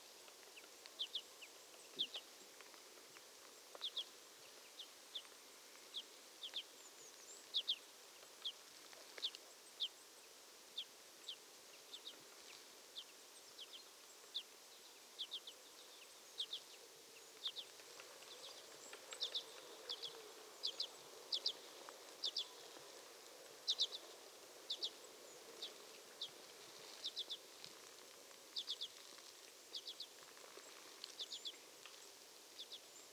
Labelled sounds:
Lesser Redpoll (Acanthis cabaret)
- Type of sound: flight call